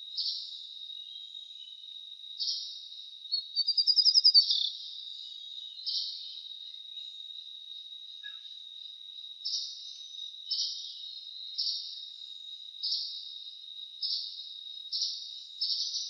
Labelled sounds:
Little Pied Flycatcher (Ficedula westermanni)
- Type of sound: song